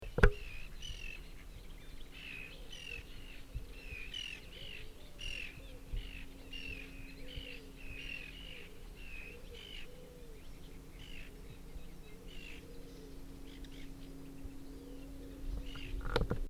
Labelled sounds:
Common Tern (Sterna hirundo)
- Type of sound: flight call
- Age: juvenile
- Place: Woodwalton Fen NNR, Ramsey, Cambridgeshire, England, United Kingdom
- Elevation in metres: 0
- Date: 2019-07-10 10:00
- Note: Calls from juveniles circling over fenland pool (adults also present)